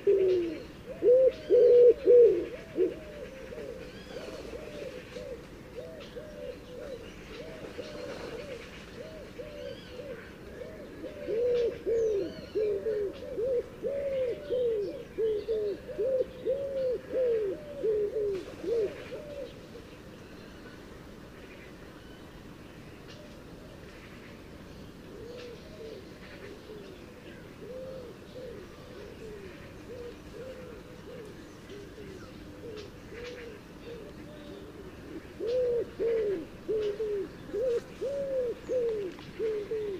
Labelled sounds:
Common Wood Pigeon (Columba palumbus)
- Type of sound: song